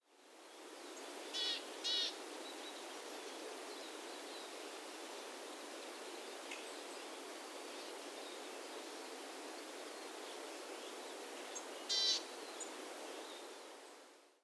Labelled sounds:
Willow Tit (Poecile montanus)
- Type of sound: call
- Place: Tychy, Tychy, śląskie, Poland
- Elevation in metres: 260
- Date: 2020-01-25 11:45